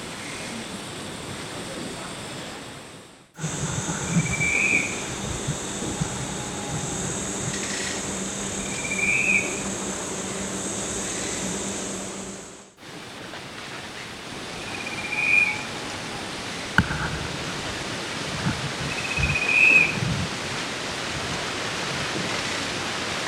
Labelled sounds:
Spot-winged Antshrike (Pygiptila stellaris)
- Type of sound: song